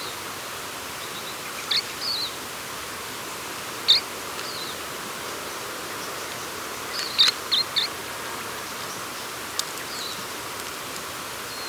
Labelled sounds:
Silvereye (Zosterops lateralis)
- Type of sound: call